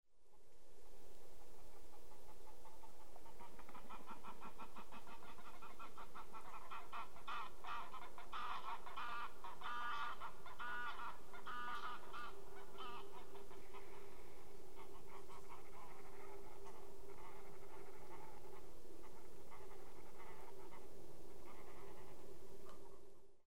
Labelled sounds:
Greylag Goose (Anser anser)
- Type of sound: call
- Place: Akcja Siemianowka Bird Ringing Station (near Siemianowka), Podlaskie Voivodeship, Poland
- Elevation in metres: 150
- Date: 2020-10-23 22:00